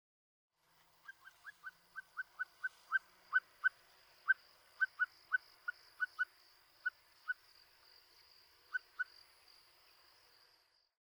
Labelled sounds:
Common Poorwill (Phalaenoptilus nuttallii)
- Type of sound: flight call
- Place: Mission Trails Regional Park, Tierrasanta area, San Diego, California, United States
- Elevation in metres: 200
- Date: 2013-04-04 19:52